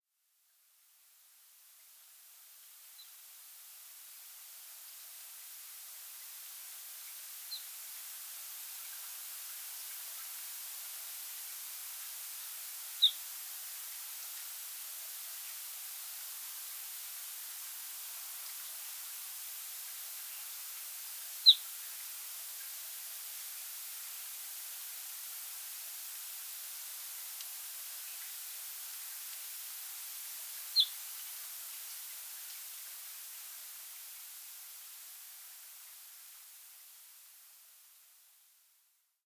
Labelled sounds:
Ortolan Bunting (Emberiza hortulana)
- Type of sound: flight call, nocturnal flight call
- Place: Ida Gerhard, Netherlands
- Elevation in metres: 10
- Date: 2020-09-01 02:46